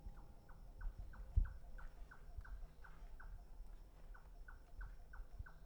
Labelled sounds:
Jungle Nightjar (Caprimulgus indicus)
- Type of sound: call
- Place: junagadh[gujarat], India
- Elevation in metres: 90
- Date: 2019-02-09 18:30